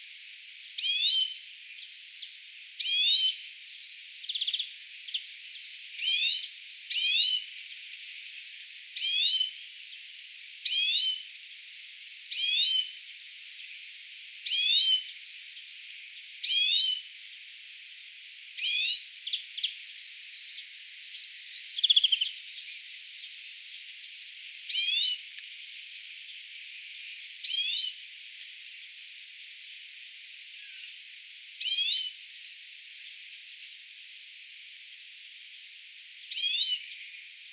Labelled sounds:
European Greenfinch (Chloris chloris)